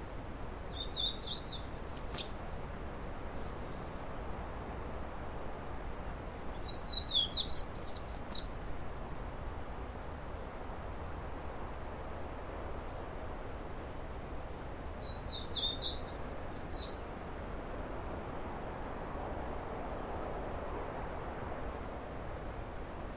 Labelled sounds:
Golden-crowned Warbler (Basileuterus culicivorus)
- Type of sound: song